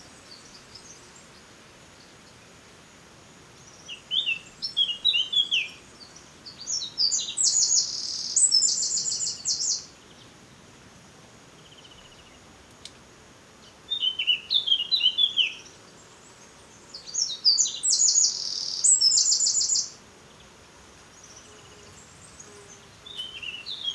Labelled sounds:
Eurasian Wren (Troglodytes troglodytes)
- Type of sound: song